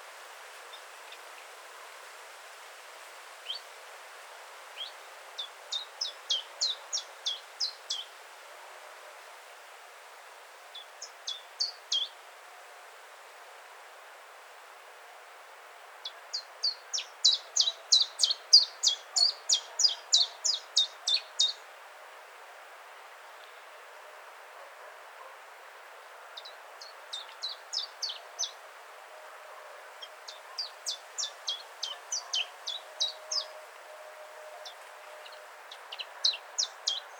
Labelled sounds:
Common Chiffchaff (Phylloscopus collybita)
- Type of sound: subsong